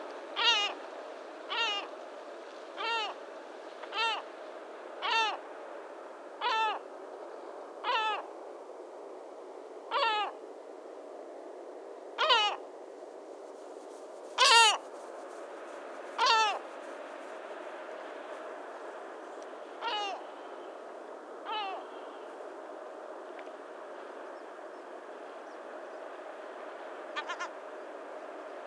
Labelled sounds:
Yellow-legged Gull (Larus michahellis)
- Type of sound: flight call
- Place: Le Rove, Bouches-du-Rhône, Provence-Alpes-Côte d'Azur, France
- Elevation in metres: 60
- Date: 2020-05-04 08:30